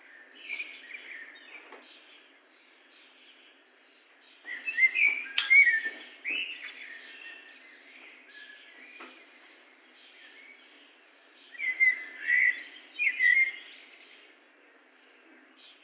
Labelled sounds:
Common Blackbird (Turdus merula)
- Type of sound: song